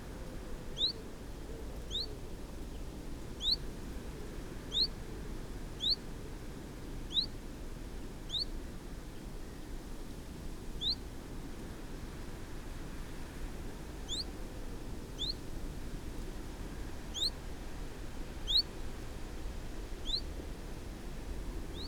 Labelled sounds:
Common Chiffchaff (Phylloscopus collybita)
- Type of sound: call